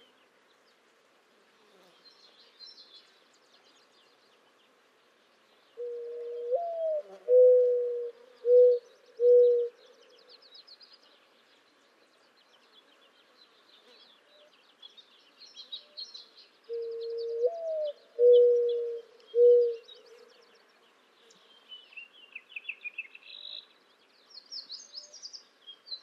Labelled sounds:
Mourning Dove (Zenaida macroura)
- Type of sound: song